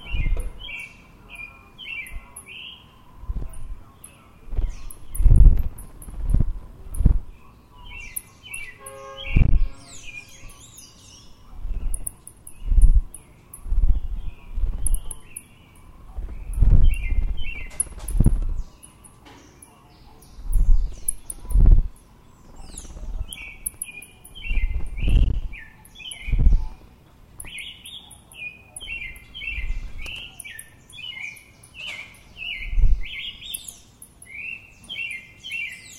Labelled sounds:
Black-billed Thrush (Turdus ignobilis)
- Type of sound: dawn song